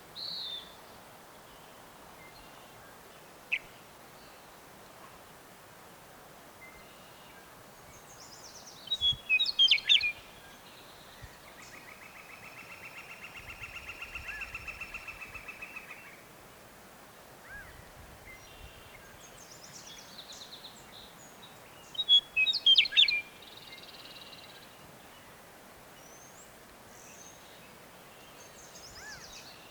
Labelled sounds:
Western Meadowlark (Sturnella neglecta)
- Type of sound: song